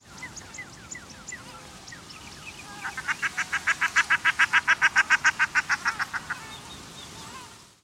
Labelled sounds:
Common Shelduck (Tadorna tadorna)
- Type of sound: flight call
- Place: Villeneuve-lès-Maguelone, Hérault, Occitanie, France
- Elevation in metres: 0
- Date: 2020-06-16 08:30